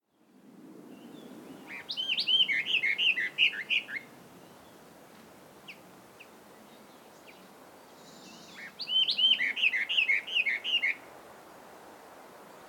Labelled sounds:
Western Orphean Warbler (Curruca hortensis)
- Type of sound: song
- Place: Saint-Vallier-de-Thiey, Alpes-Maritimes, Provence-Alpes-Côte d'Azur, France
- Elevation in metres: 1100
- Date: 2015-05-09 14:00
- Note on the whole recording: In a pine tree (Pinus sylvestris). High-pass filter (1000Hz, 6bB)